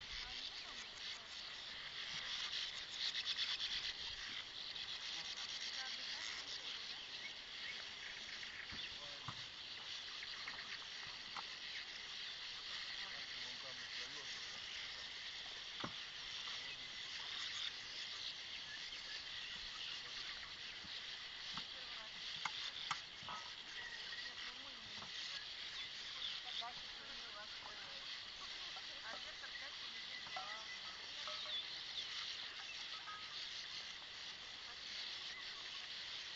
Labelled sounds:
Sand Martin (Riparia riparia)
- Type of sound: call, flight call, song
- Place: Poretskiy rayon, Chuvashia, Russian Federation
- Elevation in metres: 70
- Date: 2013-06-09 13:00
- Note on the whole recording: about 500 birds in the colony